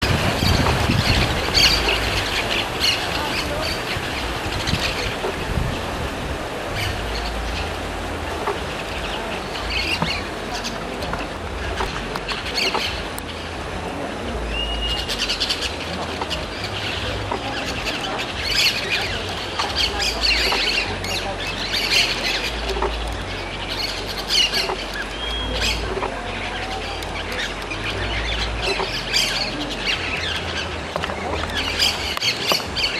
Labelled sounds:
Orange-chinned Parakeet (Brotogeris jugularis)
- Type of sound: call
- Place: Comunidad Sitio Cenícero, Cuscatlan, El Salvador
- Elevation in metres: 280
- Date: 2013-04-09 17:49